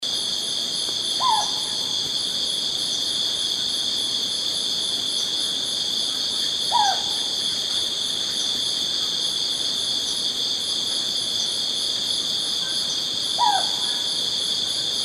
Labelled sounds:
Collared Scops Owl (Otus lettia)
- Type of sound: song
- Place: Dong Nai, Tân Phú, Đồng Nai, Vietnam
- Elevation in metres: 120
- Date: 2018-03-22 19:15